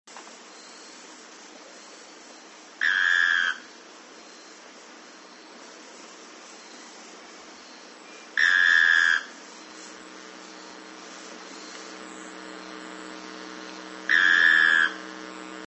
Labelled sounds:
Southern Bentbill (Oncostoma olivaceum)
- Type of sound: song
- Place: RNA El Paujil, Serrania de las Quinchas, Santander, Colombia
- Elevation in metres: 240
- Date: 2007-04-19